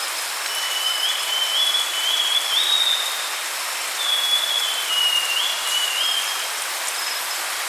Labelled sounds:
Grey-headed Babbler (Stachyris poliocephala)